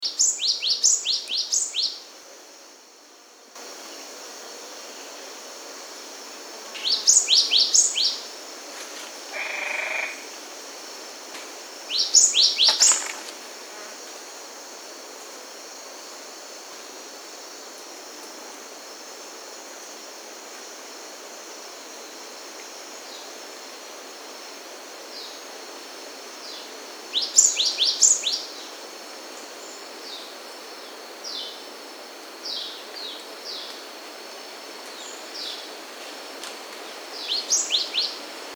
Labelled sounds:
Cinereous Tit (Parus cinereus)
- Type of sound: song
- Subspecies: cinereus
- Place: Gunung Rinjani, above Senaru, Lombok, West Nusa Tenggara, Indonesia
- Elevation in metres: 800
- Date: 2012-11-14 10:24